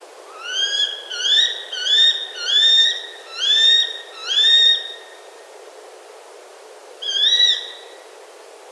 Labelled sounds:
Tawny Owl (Strix aluco)
- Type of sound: call
- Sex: female
- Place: Augsburg-Stadtwald - HoBuaWe, Germany
- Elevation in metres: 500
- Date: 2012-10-03
- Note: in mixed forest -- sound was trapped habi: 'HoBuWe -befor.pfa-IN 1'